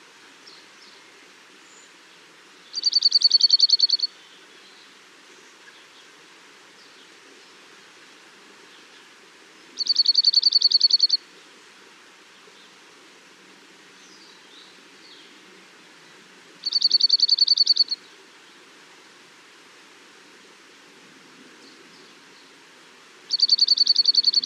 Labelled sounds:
Cirl Bunting (Emberiza cirlus)
- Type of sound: song